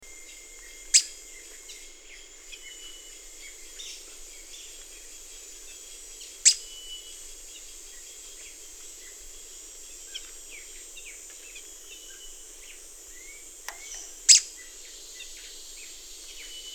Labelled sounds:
Rufous-rumped Foliage-gleaner (Philydor erythrocercum)
- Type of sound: call
- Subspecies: lyra
- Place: Cristalino Jungle Lodge, MT, Brazil
- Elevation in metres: 250
- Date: 2009-08-20 10:00